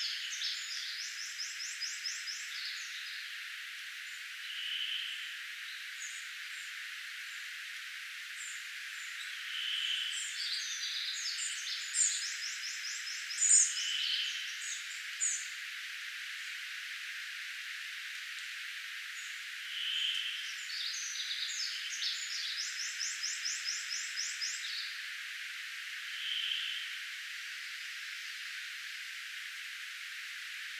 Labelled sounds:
Olive-backed Pipit (Anthus hodgsoni)
- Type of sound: song